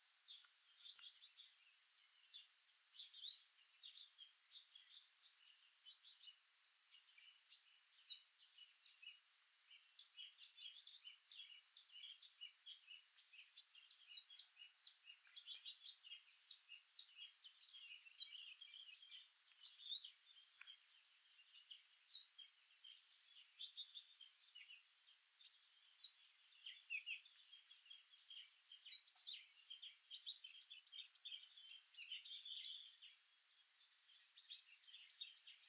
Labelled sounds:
Crimson Sunbird (Aethopyga siparaja)